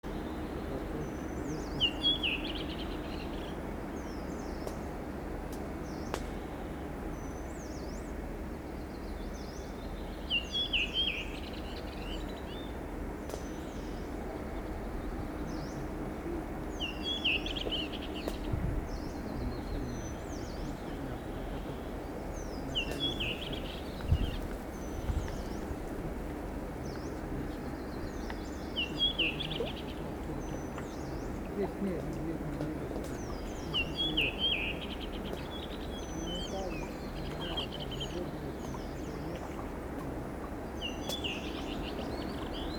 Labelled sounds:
Redwing (Turdus iliacus)
- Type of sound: song
- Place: Purovsky District, Yamalo-Nenets Autonomous Okrug, Russian Federation
- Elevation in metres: 60
- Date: 2018-06-06 04:00